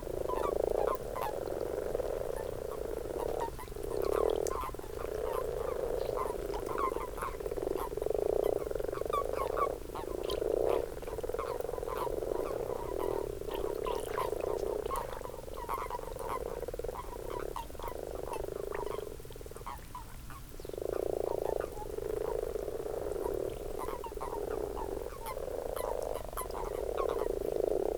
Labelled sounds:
Common Frog (Rana temporaria)
- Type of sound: advertisement call